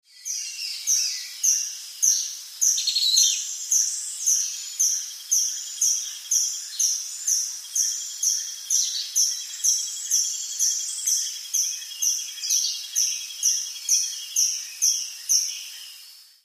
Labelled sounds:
Black-headed Tody-Flycatcher (Todirostrum nigriceps)
- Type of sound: song
- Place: Rancho Naturalista, Costa Rica
- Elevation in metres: 950
- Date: 2016-09-23 06:30
- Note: (Ignore the Tawny-chested Flycatcher in the foreground... :-)) Thanks to Dan Lane for the help! This sound reminded me of a Black-capped Pygmy Tyrant, and I heard it often in deeper forested areas of the property, but was told it was probably an insect; one thing that caught my attention each time I heard it throughout my stay there was that it always accelerated slightly. Turns out it was actually a Black-headed Tody Flycatcher - close! :-)